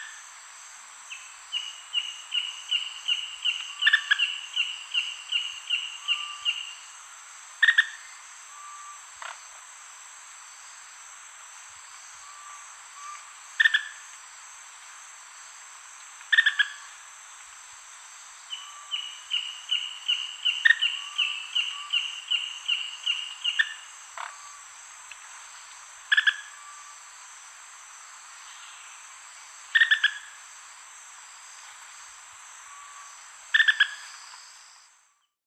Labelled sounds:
Flammulated Bamboo Tyrant (Hemitriccus flammulatus)
- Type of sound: song